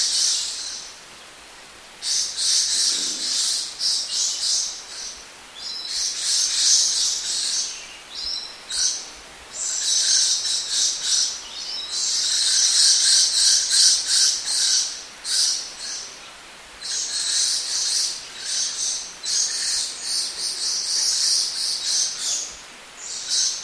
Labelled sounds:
Olive-headed Lorikeet (Trichoglossus euteles)
- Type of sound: call